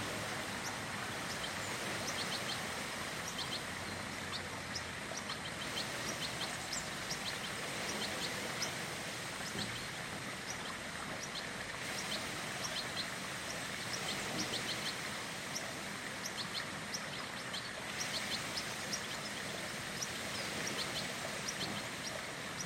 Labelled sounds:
European Goldfinch (Carduelis carduelis)
- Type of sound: begging call